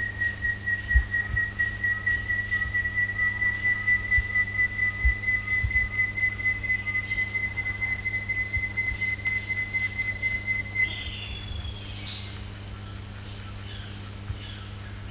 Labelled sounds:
Southern Nightingale-Wren (Microcerculus marginatus)
- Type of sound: song